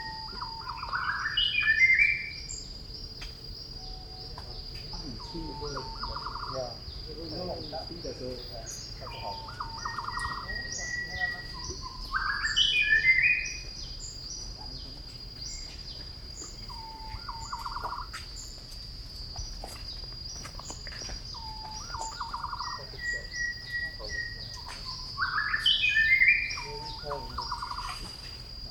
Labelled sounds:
Green Broadbill (Calyptomena viridis)
- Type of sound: song
- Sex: male
- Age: adult
- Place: Pulau Ubin, Singapore
- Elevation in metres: 0
- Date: 2021-06-28 13:00